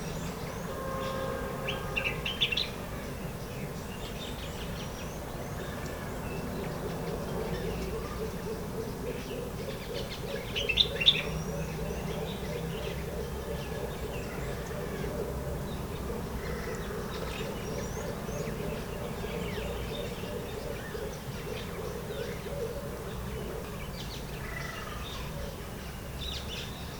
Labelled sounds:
Common Bulbul (Pycnonotus barbatus)